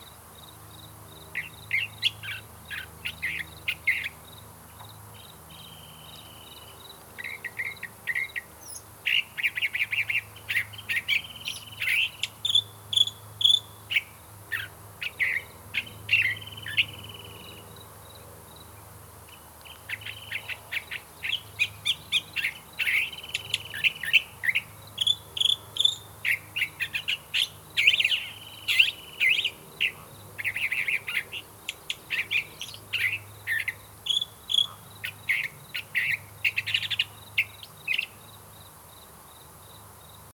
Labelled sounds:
California Thrasher (Toxostoma redivivum)
- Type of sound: song